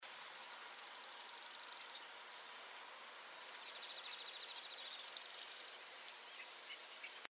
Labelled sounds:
Black-throated Thistletail (Asthenes harterti)
- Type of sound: song
- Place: Cañadon, Cochabamba dept., Bolivia
- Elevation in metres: 3100
- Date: 2001-09-11 06:30
- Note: Natural song from two unseen, distant birds near treeline in elfin forest near highway